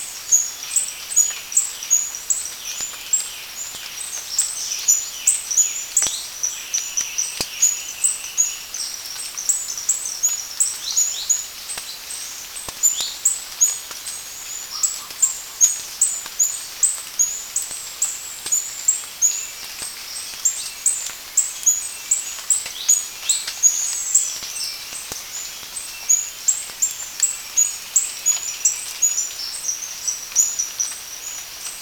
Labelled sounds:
Tawny-bellied Hermit (Phaethornis syrmatophorus)
- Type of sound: song